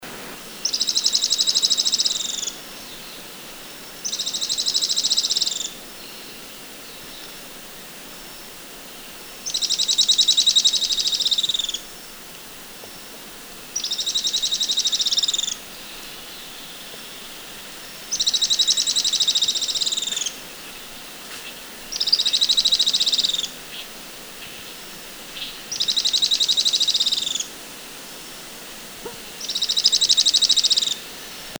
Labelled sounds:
Araucaria Tit-Spinetail (Leptasthenura setaria)
- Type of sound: canto
- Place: PE Intervales, Ribeirao Grande-SP, São Paulo, Brazil
- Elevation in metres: 950
- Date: 2017-03-21 11:35
- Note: habitat:Mata Atlântica - altitude; recorder:Sony PCM-M10; microphone:Sennheiser ME-066; volume setting:7.; weather:Nublado